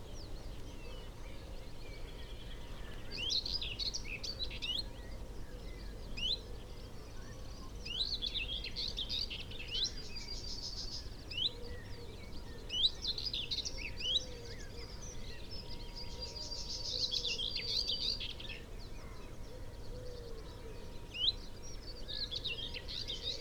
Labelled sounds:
Common Chiffchaff (Phylloscopus collybita)
- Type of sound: call